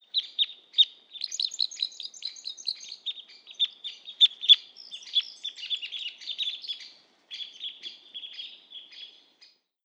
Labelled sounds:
Parrot Crossbill (Loxia pytyopsittacus)
- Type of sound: flight call, song
- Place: Stor-Bränntjärnmyran, Vindeln Municipality, Västerbottens län, Sweden
- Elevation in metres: 220
- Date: 2021-09-30 08:00